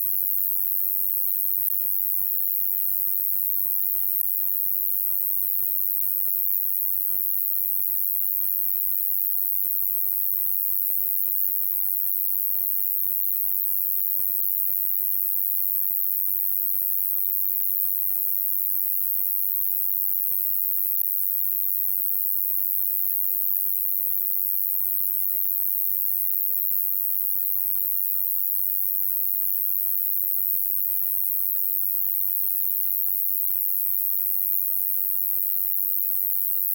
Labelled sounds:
Large Conehead (Ruspolia nitidula)
- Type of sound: calling song